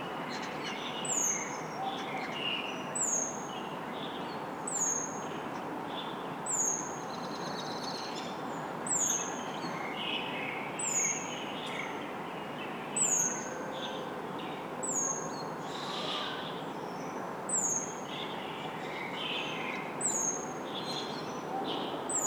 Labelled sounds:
Chinese Blackbird (Turdus mandarinus)